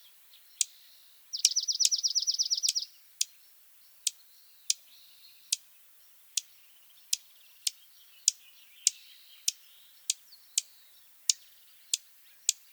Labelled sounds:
Dark-eyed Junco (Junco hyemalis)